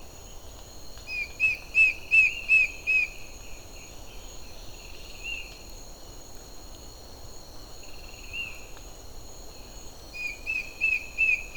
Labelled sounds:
Black-headed Antbird (Percnostola rufifrons)
- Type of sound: song
- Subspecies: minor
- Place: Tabajos tracks, Sao Gabriel da Cachoeira, Amazonas, Brazil
- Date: 2006-07-22 07:30
- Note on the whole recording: ID certainty 100%. (Archiv. tape 393 side A track 13 seq. A)